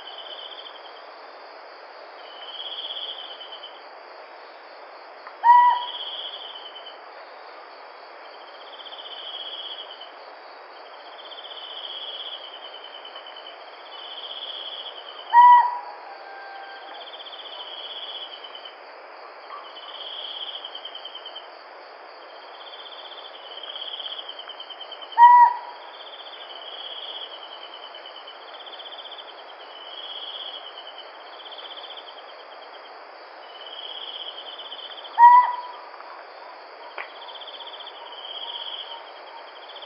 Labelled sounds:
Rinjani Scops Owl (Otus jolandae)
- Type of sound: song